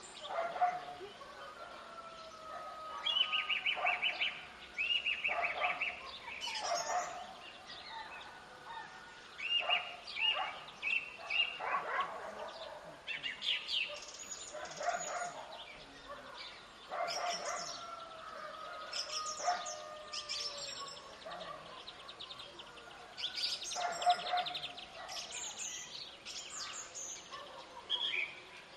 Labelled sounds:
Song Thrush (Turdus philomelos)
- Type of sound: song